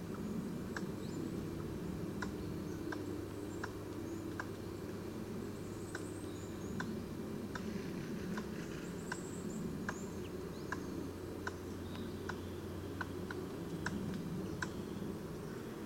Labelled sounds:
Goldcrest (Regulus regulus)
- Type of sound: call
- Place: Brénod, Ain, Auvergne-Rhône-Alpes, France
- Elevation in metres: 1000
- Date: 2018-10-13 09:30
- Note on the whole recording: Le cris au 1er plan est celui d'un écureuil. Au dessus dans les aigus il s'agit de cris d'un roitelet huppé